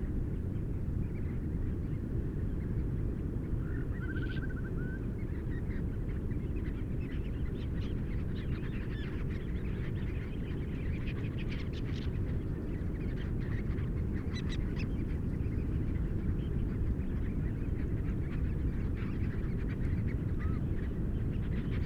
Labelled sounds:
Eurasian Curlew (Numenius arquata)